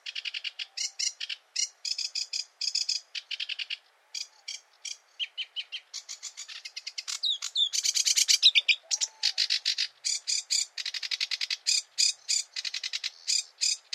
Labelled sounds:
Sedge Warbler (Acrocephalus schoenobaenus)
- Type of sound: song